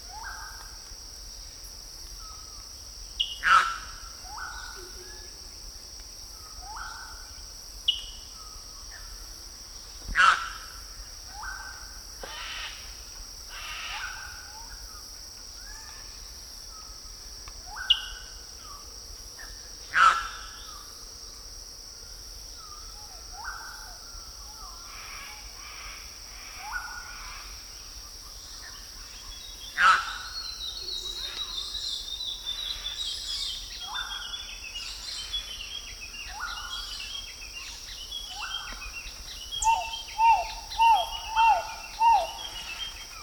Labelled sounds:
Trumpet Manucode (Phonygammus keraudrenii)